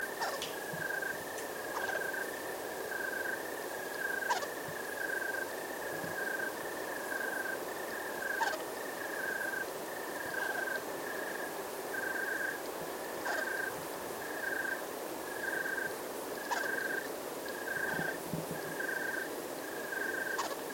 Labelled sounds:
Western Screech Owl (Megascops kennicottii)
- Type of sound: begging call
- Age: juvenile
- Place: Winston Springs, San Gabriel Mountains, Los Angeles County, California, United States
- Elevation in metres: 2000
- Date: 2015-07-26 21:47
- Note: Two fledgling western screech owls recorded near a spring on a north-facing slope in an area that partially burned in 2009. The birds were recorded at a distance of about 20 meters. Habitat: White fir, sugar pine, Jeffrey pine, canyon live oak, and incense cedar. I recorded the birds a short time earlier and played it back to elicit louder responses in this recording. Loud crickets are also audible. Equipment: Olympus LS-10S, Sennheiser ME62 microphone, and a Telinga 22 inch dish. Modifications to the file: cropped